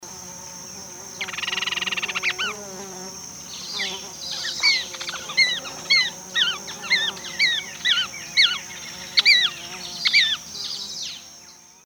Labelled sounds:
Suiriri Flycatcher (Suiriri suiriri)
- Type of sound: call, song
- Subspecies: burmeisteri
- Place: Guaraí, Tocantins, Brazil
- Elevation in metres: 260
- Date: 2002-02-05 08:02